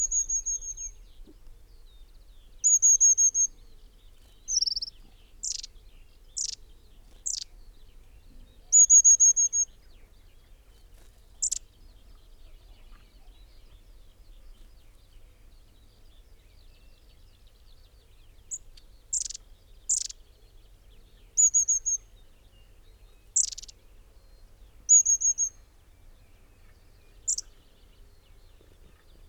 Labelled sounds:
Long-tailed Tit (Aegithalos caudatus)
- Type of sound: call, flight call
- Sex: female, male
- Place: Ryedale District (near Helperthorpe), North Yorkshire, England, United Kingdom
- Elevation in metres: 80
- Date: 2014-05-03 07:56